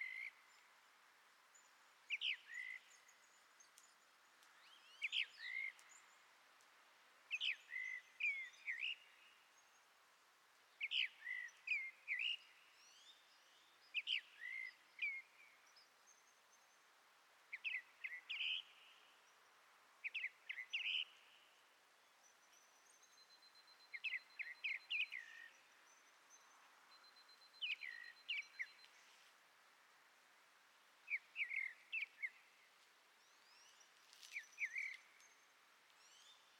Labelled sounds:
Tropical Mockingbird (Mimus gilvus)
- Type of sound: song